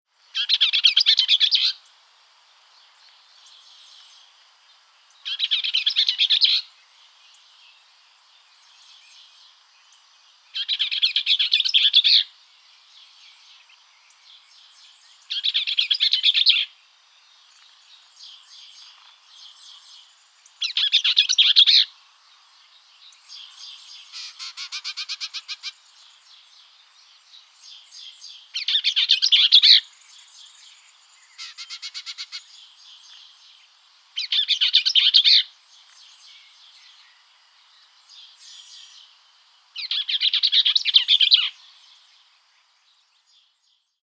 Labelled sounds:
Bell's Vireo (Vireo bellii)
- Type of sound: call, song
- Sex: male
- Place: Texas: Kinney County; 5.3 km SE of Brackettville, Tim Ward Ranch, United States
- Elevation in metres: 340
- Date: 2015-05-03 09:00
- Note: short acacia scrub; Field Number: TX2015 JRS 13